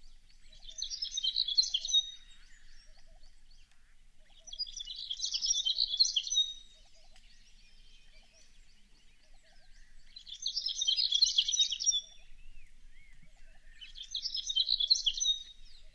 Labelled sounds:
Brown-rumped Bunting (Emberiza affinis)
- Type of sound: song